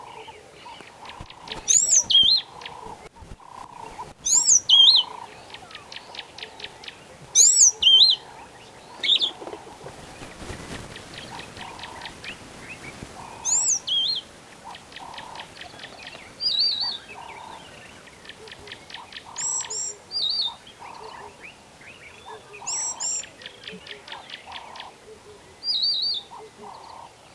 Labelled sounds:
Northern Black Flycatcher (Melaenornis edolioides)
- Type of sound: call, song
- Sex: male
- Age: adult
- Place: West Kochia (near Homa Bay), Rangwe, Homa Bay County, Kenya
- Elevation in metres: 1300
- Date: 2023-06-01 07:30